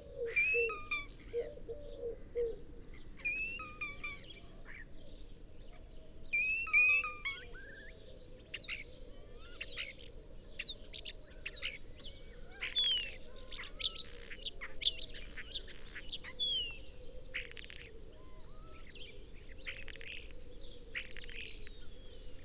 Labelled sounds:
Common Starling (Sturnus vulgaris)
- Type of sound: call